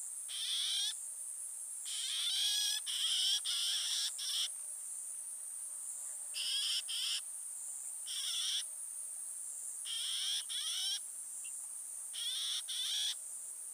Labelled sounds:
Loggerhead Shrike (Lanius ludovicianus)